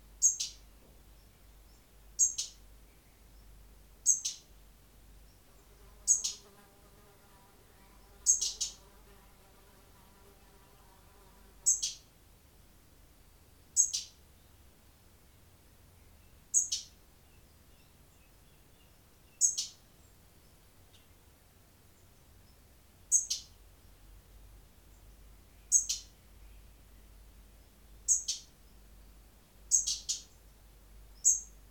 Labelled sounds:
Black Redstart (Phoenicurus ochruros)